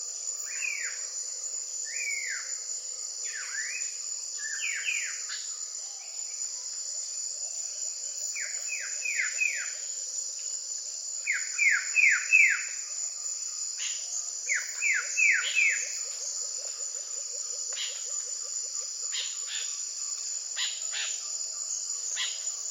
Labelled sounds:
Biak Monarch (Symposiachrus brehmii)
- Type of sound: call, song
- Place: Oridek, Kabupaten Biak Numfor, Papua, Indonesia
- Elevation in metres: 70
- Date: 2017-09-25 16:30